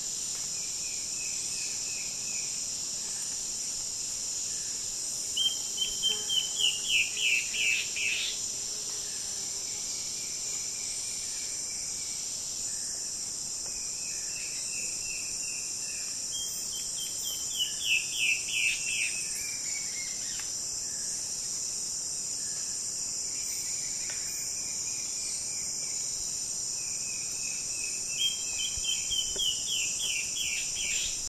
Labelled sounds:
Imeri Warbling Antbird (Hypocnemis flavescens)
- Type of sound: song